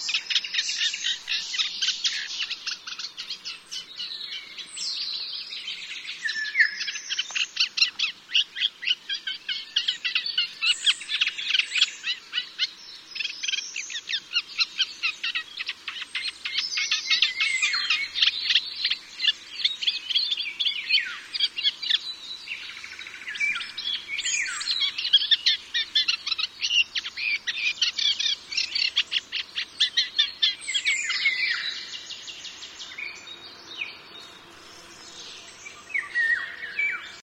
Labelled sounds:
African Reed Warbler (Acrocephalus baeticatus)
- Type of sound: song